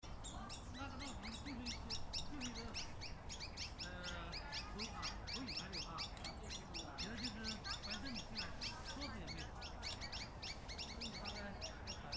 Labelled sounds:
Chinese Nuthatch (Sitta villosa)
- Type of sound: alarm call, call
- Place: Beijing, Beijing, China
- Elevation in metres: 100
- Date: 2021-10-17 13:30
- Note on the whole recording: call type changed after 0:30, and a standing sparrowhawk (step on a victim)spotted in the woods